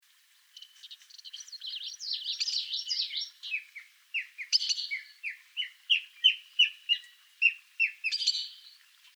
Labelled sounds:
Common Yellowthroat (Geothlypis trichas)
- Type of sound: flight song
- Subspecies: chryseola
- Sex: male
- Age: adult
- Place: San Bernardino National Wildlife Refuge, Cochise County, Arizona, United States
- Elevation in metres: 1100
- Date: 2020-05-31 10:23
- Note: one flight song, an inverted 'V', a rather shallow 'V'; difficult recording with a loud young American Coot in the foreground toward the end; some of initial notes are icterids; pretty poor, but I don't have much of this